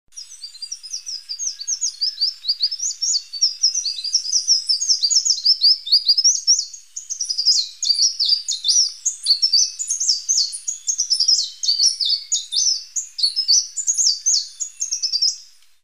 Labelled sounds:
Spectacled Whitestart (Myioborus melanocephalus)
- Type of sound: song
- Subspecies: ruficoronatus
- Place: Pichincha: Tandayapa ridge 3 km SSW Tandayapa, Ecuador
- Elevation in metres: 2300